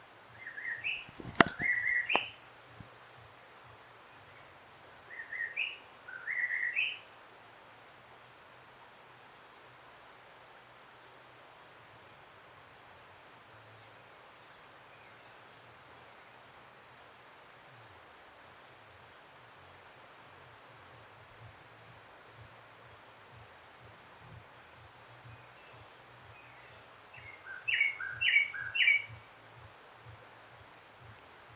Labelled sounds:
Rüppell's Robin-Chat (Cossypha semirufa)
- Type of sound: call
- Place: Naro Maro River Lodge, Kenya
- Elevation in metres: 2155
- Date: 2023-04-07 17:30